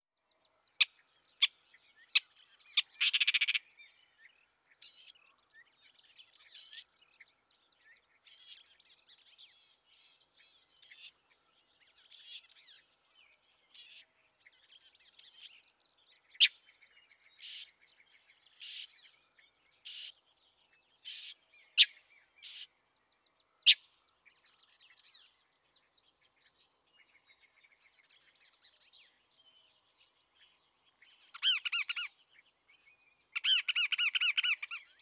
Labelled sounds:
Northern Mockingbird (Mimus polyglottos)
- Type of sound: imitation, song
- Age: adult
- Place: Proctor Valley Rd, San Diego County, California, United States
- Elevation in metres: 170
- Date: 2023-05-02 06:44
- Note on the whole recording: Imitations include: California Gnatcatcher, Common Poor-will, California Scrub-Jay, Western Kingbird, Wrentit, Tree Swallow, Northern Rough-winged Swallow, Cassin's Kingbird, Say's Phoebe, Ash-throated Flycatcher, and Phainopepla